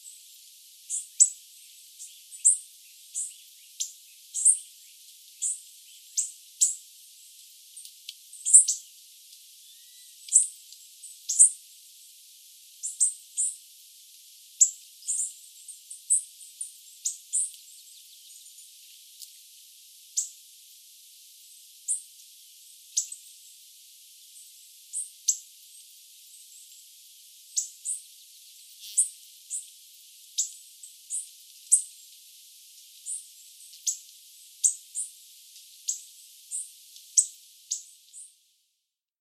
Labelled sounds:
Grey-hooded Bush Tanager (Cnemoscopus rubrirostris)
- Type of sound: call